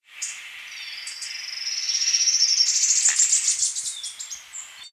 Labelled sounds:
Three-striped Warbler (Basileuterus tristriatus)
- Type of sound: song
- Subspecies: tristriatus
- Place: Abra Patricia road, San Martín, Peru
- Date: 2007-12-30 11:15
- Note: ID certainty 100%. (Archiv. tape 523 side A track 205 seq. A)